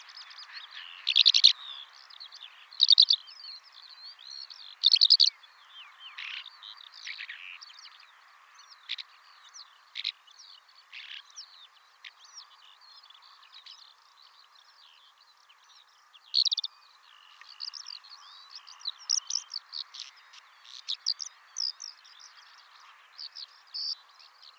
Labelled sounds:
Eurasian Skylark (Alauda arvensis)
- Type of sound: song
- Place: Arrondissement des Sables-d'Olonne (near La Barre-de-Monts), Vendée, Pays de la Loire, Lim31, France
- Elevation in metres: 0
- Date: 2021-04-19 10:22